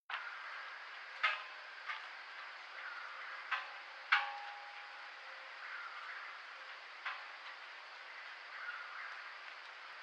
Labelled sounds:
Chuck-will's-widow (Antrostomus carolinensis)
- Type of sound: song
- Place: Fort Indiantown Gap, United States
- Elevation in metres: 180
- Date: 2015-05-29 21:00
- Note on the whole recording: A horrendous recording (done without an external mic) of a very distantly calling bird. This recording was heavily amplified and filtered